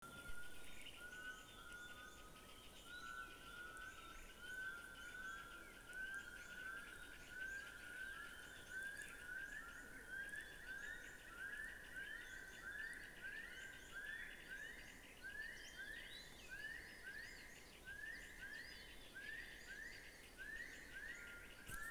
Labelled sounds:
Rufous-throated Partridge (Arborophila rufogularis)
- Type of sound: song
- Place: Bao Shan Shi, Yun Nan Sheng, China
- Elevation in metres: 1600
- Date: 2023-01-28 10:42